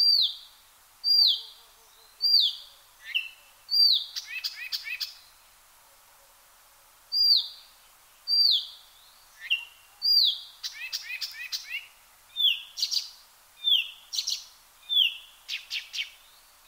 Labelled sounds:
Blyth's Reed Warbler (Acrocephalus dumetorum)